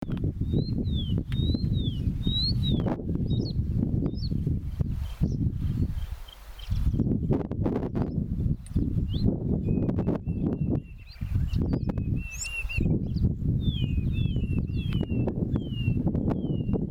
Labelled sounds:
Kalahari Scrub Robin (Cercotrichas paena)
- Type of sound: call
- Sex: male
- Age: adult
- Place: Brakwater, Kroonstad, Free State, South Africa
- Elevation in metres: 1400
- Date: 2022-12-09 07:00